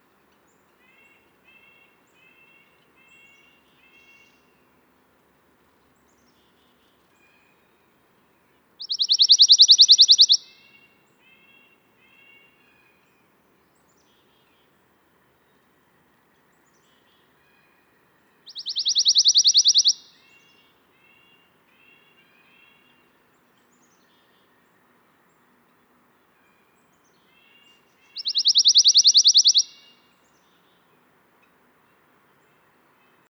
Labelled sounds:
Pine Warbler (Setophaga pinus)
- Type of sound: song